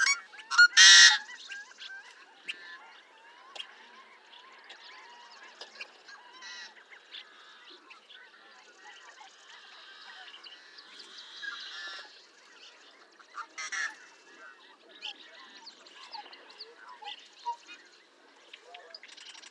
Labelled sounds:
Yellow-headed Blackbird (Xanthocephalus xanthocephalus)